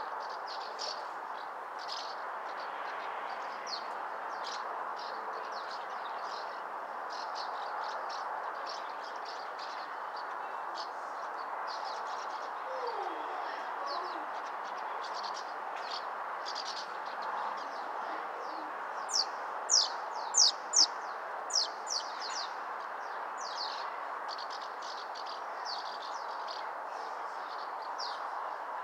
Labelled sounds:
Common House Martin (Delichon urbicum)
- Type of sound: flight call